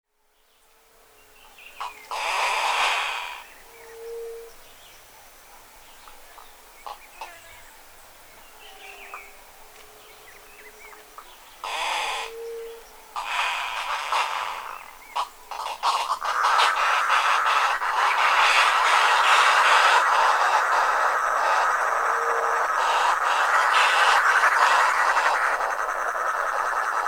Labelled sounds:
Greater Ani (Crotophaga major)
- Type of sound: canto
- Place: Hotel Pedra dos Ventos, Brazil
- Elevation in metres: 215
- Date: 2019-03-24 14:50
- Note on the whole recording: 5 indivíduos visualizados